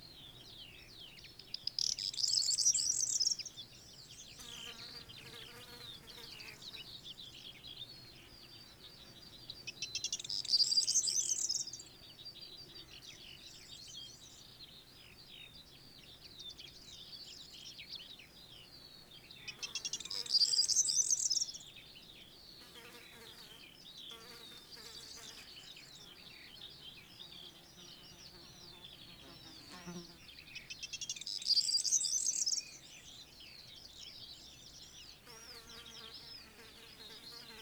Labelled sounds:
Corn Bunting (Emberiza calandra)
- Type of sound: song
- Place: Marshfield, South Gloucestershire, England, United Kingdom
- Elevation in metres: 180
- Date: 2020-05-09 08:43
- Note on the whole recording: A Corn Bunting singing from a small area of scrub in arable farmland. Recorded with an Olympus LS-12 and Sennheiser ME66 handheld on a glorious warm morning. Lightly edited below 1600 Hz to remove some handling noise and deep rumble